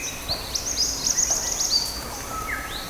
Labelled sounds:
Orange Minivet (Pericrocotus flammeus)
- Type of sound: song
- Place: Molem National Park, Goa, India
- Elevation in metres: 100
- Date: 2013-03-08 08:30
- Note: Inside the forest behind Backwoods Resort near Tambdi Surla. Bird was not seen. Identified by matching with similar vocalisation on Avocet and also confirmed by Ramit Singhal, fellow birder with wide experience in Western Ghat. High res 24/96 version available